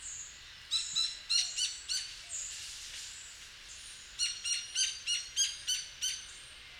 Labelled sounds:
Gila Woodpecker (Melanerpes uropygialis)
- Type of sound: song
- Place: Los Mochis, Ahome, Sinaloa, Mexico
- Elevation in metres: 10
- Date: 2020-01-31 07:30